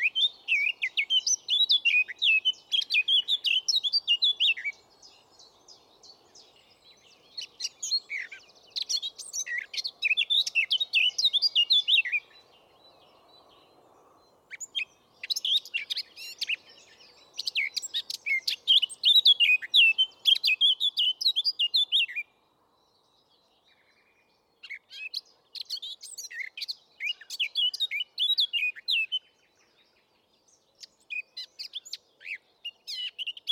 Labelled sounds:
Eurasian Blackcap (Sylvia atricapilla)
- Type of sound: song